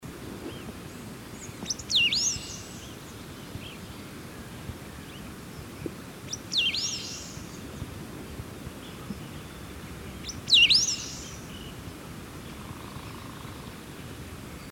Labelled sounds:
Black-cowled Saltator (Saltator nigriceps)
- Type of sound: song
- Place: Loja: 2 km E Cariamanga, Ecuador
- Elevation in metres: 2300
- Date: 1991-04-09